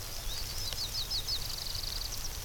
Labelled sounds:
Plumbeous Seedeater (Sporophila plumbea)
- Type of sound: song
- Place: Parque Nacional Serra da Canastra, São Roque de Minas, MG, Brazil
- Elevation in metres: 1100
- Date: 2017-01-24 18:00